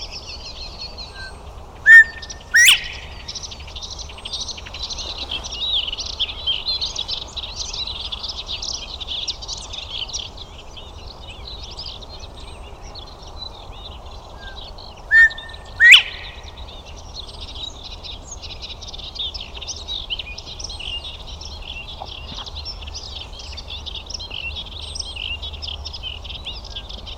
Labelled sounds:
Northern Bobwhite (Colinus virginianus)
- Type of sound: song